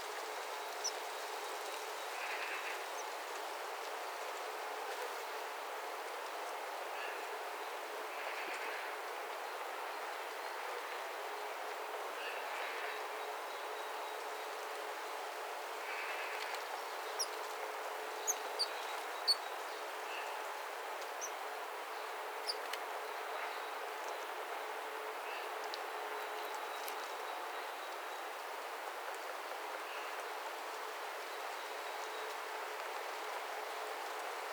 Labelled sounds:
Eurasian Blue Tit (Cyanistes caeruleus)
- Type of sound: call